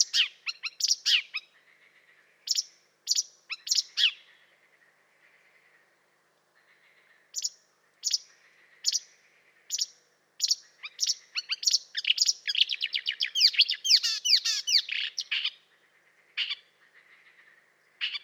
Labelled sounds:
Marsh Warbler (Acrocephalus palustris)
- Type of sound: song